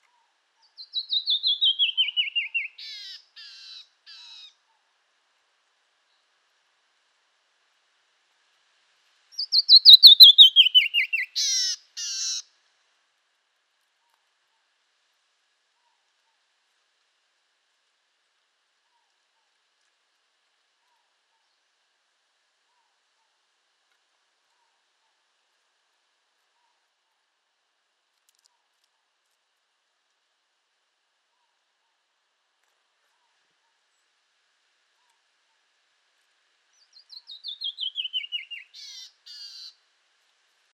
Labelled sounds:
Canyon Wren (Catherpes mexicanus)
- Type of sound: song